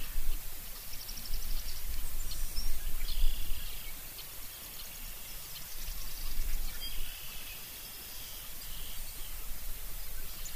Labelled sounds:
American Bittern (Botaurus lentiginosus)
- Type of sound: song